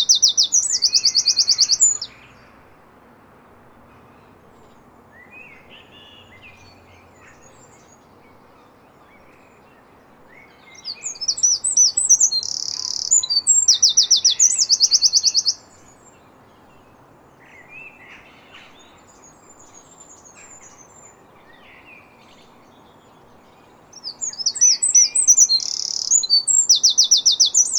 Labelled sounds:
Eurasian Wren (Troglodytes troglodytes)
- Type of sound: song